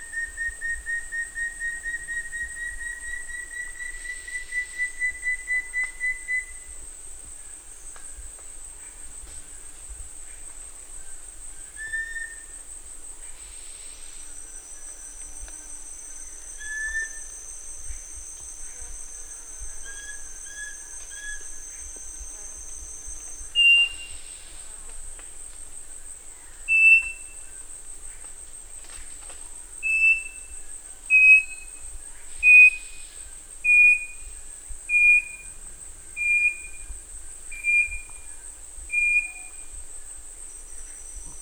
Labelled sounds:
Southern Nightingale-Wren (Microcerculus marginatus)
- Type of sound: song